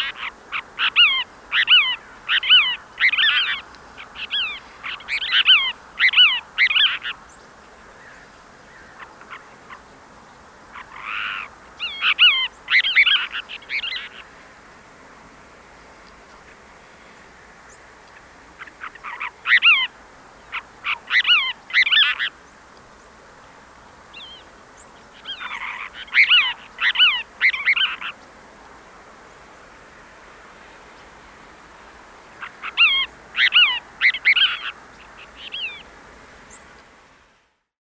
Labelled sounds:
Cassin's Kingbird (Tyrannus vociferans)
- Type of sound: song